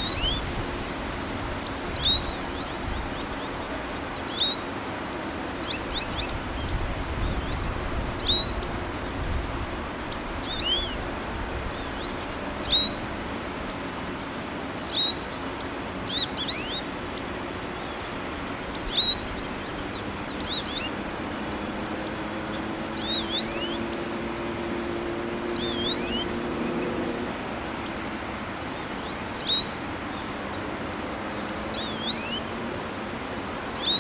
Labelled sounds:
American Goldfinch (Spinus tristis)
- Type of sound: song